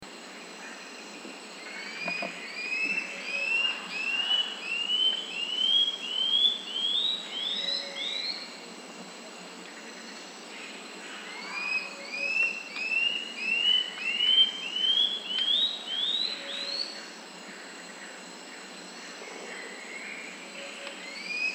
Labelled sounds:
Common Scale-backed Antbird (Willisornis poecilinotus)
- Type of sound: song
- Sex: male
- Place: Presidente Figueiredo, Amazonas, Brazil
- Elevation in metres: 50
- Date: 2014-12-04 06:30
- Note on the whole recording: Recorded in an island with 18ha